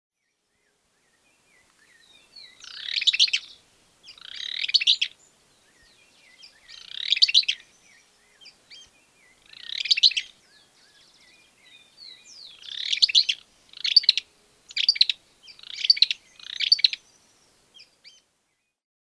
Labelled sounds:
Tawny-crowned Pygmy Tyrant (Euscarthmus meloryphus)
- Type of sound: song
- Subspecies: meloryphus
- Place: Estancia El Potrero (limite Norte), Gualeguaychu_Entre Rios, Argentina
- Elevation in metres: 45